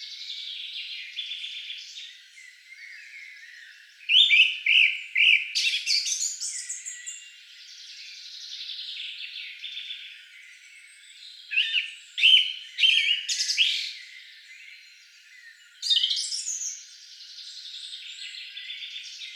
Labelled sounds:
Song Thrush (Turdus philomelos)
- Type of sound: song